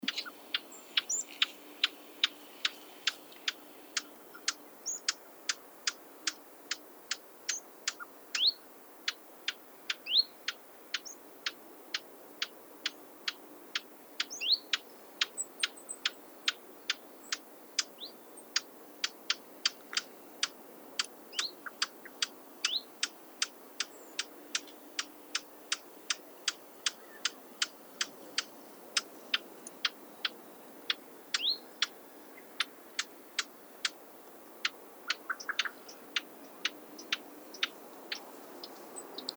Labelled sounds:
Eurasian Blackcap (Sylvia atricapilla)
- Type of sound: alarm call
- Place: Pinneberg (near Helgoland), Schleswig-Holstein, Germany
- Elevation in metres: 0
- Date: 2014-10-25 14:30